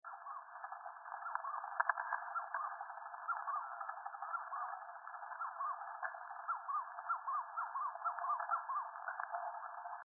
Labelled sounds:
Tawny-collared Nightjar (Antrostomus salvini)
- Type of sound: song
- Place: Santiago, Santiago, Nuevo León, Mexico
- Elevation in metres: 550
- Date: 2018-04-14 06:00